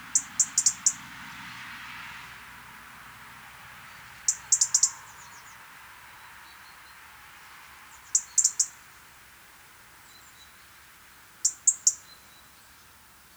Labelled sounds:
European Robin (Erithacus rubecula)
- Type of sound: alarm call